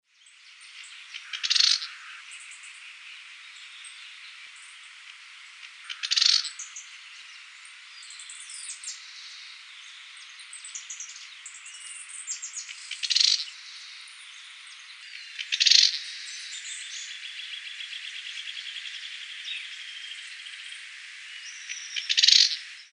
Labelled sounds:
Slaty Elaenia (Elaenia strepera)
- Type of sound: call
- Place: Lozano, Doctor Manuel Belgrano, Jujuy, Argentina
- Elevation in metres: 1600
- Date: 1998-12-04 16:00
- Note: Open woodland with remaining native (bosque tucumano-boliviano) and some introduced exotic trees around houses